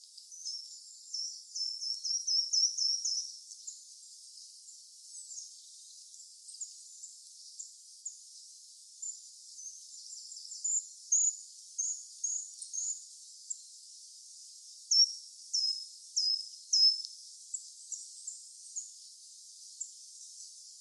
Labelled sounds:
Short-toed Treecreeper (Certhia brachydactyla)
- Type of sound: call, song
- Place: Loc-Brévalaire, Finistère, Bretagne, France
- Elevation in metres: 40
- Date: 2016-12-18 09:00